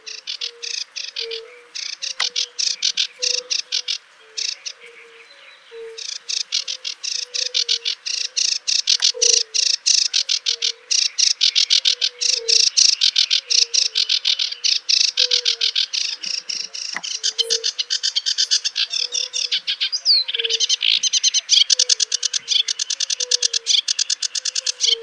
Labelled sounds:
Sedge Warbler (Acrocephalus schoenobaenus)
- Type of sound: song